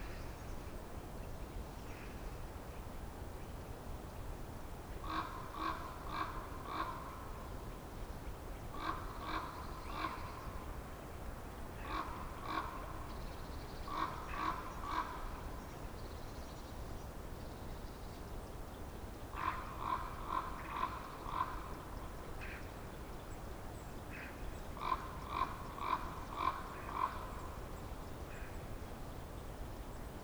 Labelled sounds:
Northern Raven (Corvus corax)
- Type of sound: call